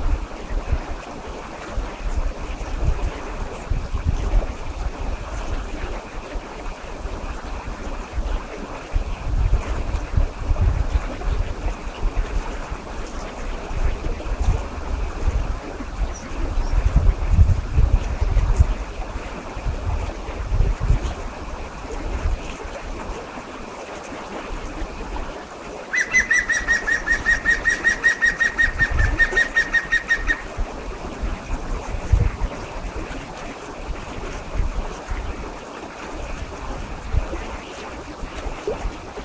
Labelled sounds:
European Green Woodpecker (Picus viridis)
- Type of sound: call